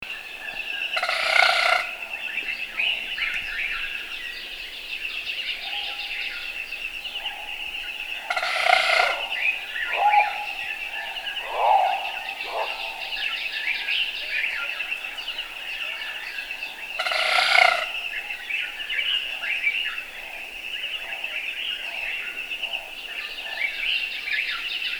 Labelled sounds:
African Broadbill (Smithornis capensis)
- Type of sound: Display flight, song
- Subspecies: albigularis
- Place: Malawi - Luwawa Forest Lodge area, Mzimba, Northern Region, Malawi
- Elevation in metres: 1600
- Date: 2015-11-28 06:47
- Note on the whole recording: Presumably same bird as XC311682, since in the same spot